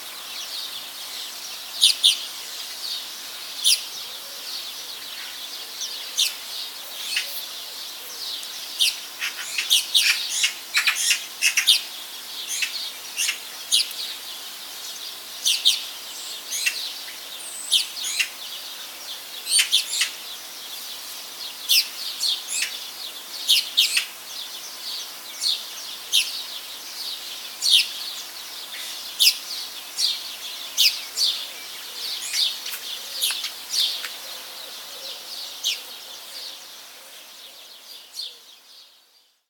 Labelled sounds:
Eurasian Magpie (Pica pica)
- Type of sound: call